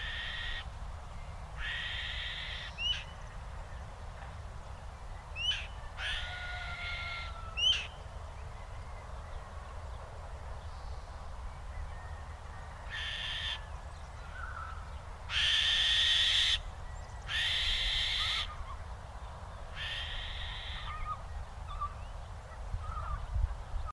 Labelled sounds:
Black-winged Kite (Elanus caeruleus)
- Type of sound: alarm call